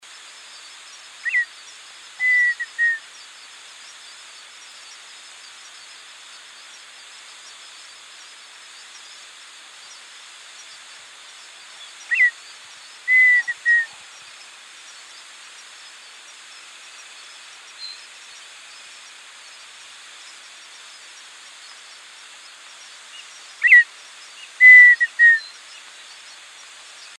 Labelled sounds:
Red-winged Tinamou (Rhynchotus rufescens)
- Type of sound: song
- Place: Parque Nacional da Serra da Canastra, São Roque de Minas, Minas Gerais, Brazil
- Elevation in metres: 1400
- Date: 2002-09-29 18:15